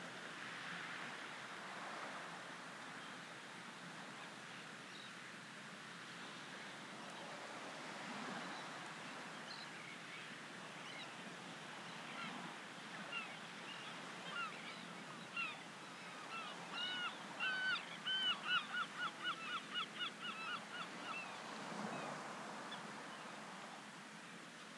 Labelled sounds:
Sandwich Tern (Thalasseus sandvicensis)
- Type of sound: flight call
- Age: adult, juvenile
- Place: Hundestrand List Weststrand (near List), Schleswig-Holstein, Germany
- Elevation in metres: 0
- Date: 2021-07-14 09:00
- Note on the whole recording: Group of terns (adult & juvenile) flying over the sea near to the beach and diving into water frequently Recorder was hidden between grass sockets on a dune near the beach to prevent wind noise DIY SASS with MKH8020 mics significant highpass filtering (250Hz) to eliminate wind noise and ship engine noise